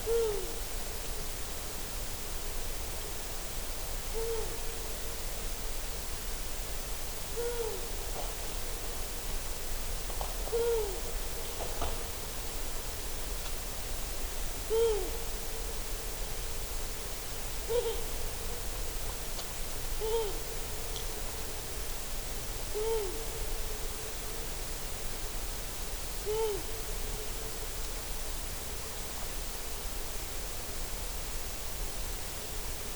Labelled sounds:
Long-eared Owl (Asio otus)